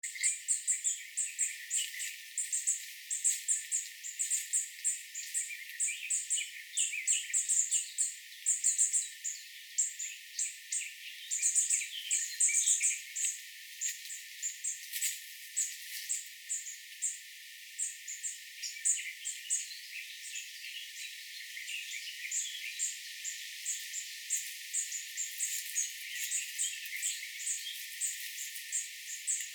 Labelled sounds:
Hawfinch (Coccothraustes coccothraustes)
- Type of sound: call
- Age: juvenile
- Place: Cheboksary, gorod Cheboksary, Chuvashia, Russian Federation
- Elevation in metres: 180
- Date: 2016-07-02 10:30